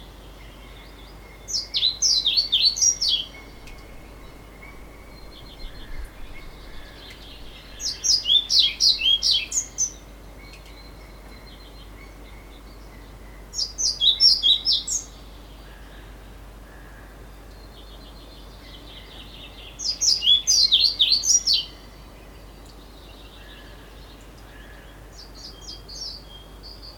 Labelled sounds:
European Pied Flycatcher (Ficedula hypoleuca)
- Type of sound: song